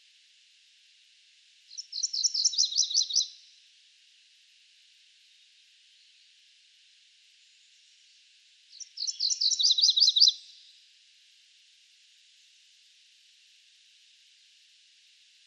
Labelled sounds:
MacGillivray's Warbler (Geothlypis tolmiei)
- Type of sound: song